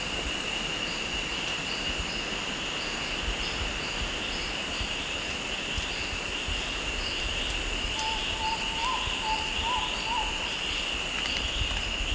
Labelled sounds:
Spotted Antpitta (Hylopezus macularius)
- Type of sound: song